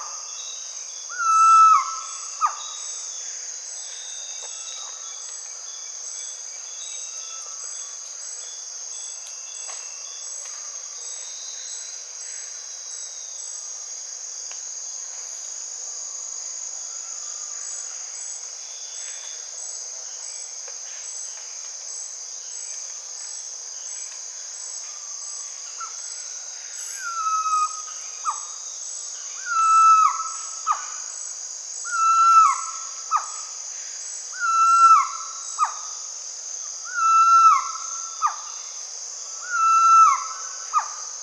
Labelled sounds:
Pavonine Quetzal (Pharomachrus pavoninus)
- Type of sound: song